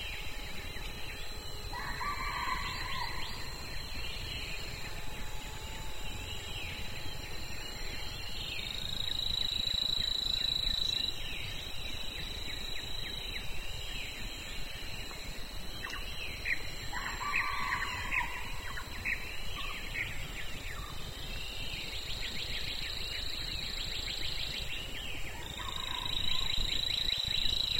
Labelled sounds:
Red Junglefowl (Gallus gallus)
- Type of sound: song